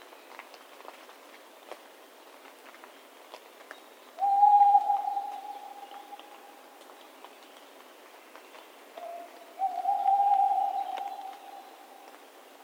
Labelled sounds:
Tawny Owl (Strix aluco)
- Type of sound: song